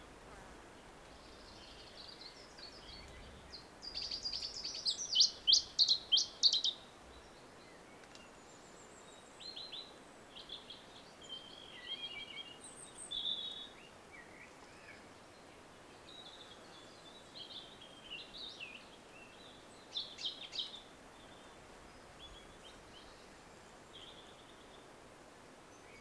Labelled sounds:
Iberian Chiffchaff (Phylloscopus ibericus)
- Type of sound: song
- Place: Ain Draham, Jendouba, Tunisia
- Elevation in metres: 650
- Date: 2015-05-13 11:30